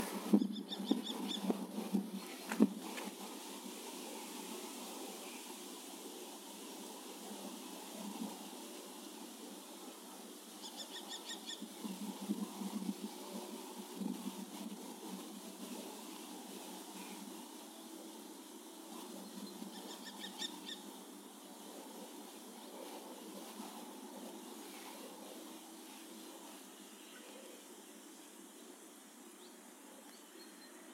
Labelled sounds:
Common Kestrel (Falco tinnunculus)
- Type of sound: flight call
- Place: Bobingen / Schwettinger -in Bayern, Germany
- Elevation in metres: 516
- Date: 2021-09-19